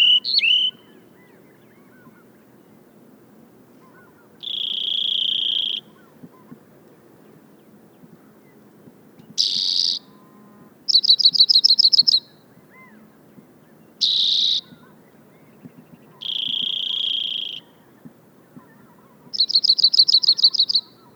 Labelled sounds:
Rock Wren (Salpinctes obsoletus)
- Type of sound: song